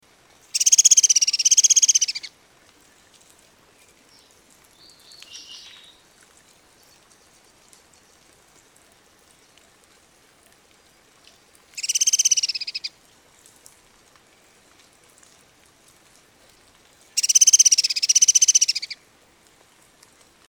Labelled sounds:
Moss-backed Tanager (Bangsia edwardsi)
- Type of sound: song
- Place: Mashpi Road, Pichincha, Ecuador
- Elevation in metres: 1300
- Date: 2010-07-20 08:00